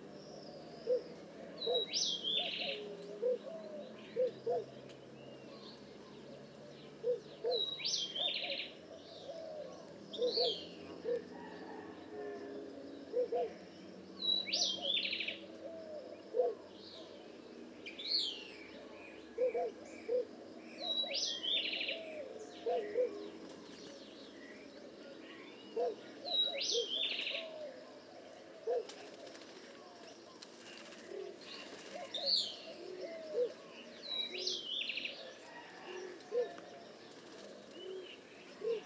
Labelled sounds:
Russet-crowned Motmot (Momotus mexicanus)